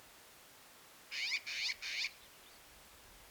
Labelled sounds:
Asir Magpie (Pica asirensis)
- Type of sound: call
- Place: Al Reeth, Al Reeth, Jazan, Saudi Arabia
- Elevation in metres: 1900
- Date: 2021-05-13 07:30